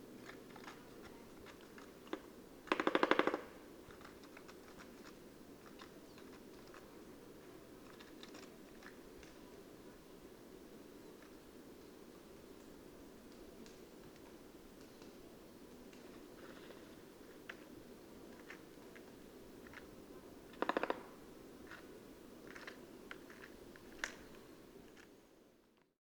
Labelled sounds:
Eurasian Three-toed Woodpecker (Picoides tridactylus)
- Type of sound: drumming